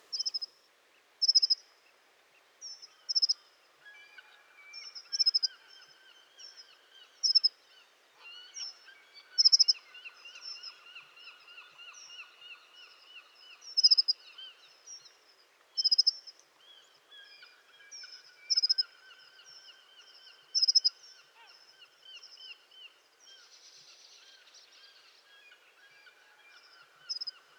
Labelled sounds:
Dunnock (Prunella modularis)
- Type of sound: call
- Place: Île-de-Sein, Finistère, Bretagne, France
- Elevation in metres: 0
- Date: 2020-08-31 07:00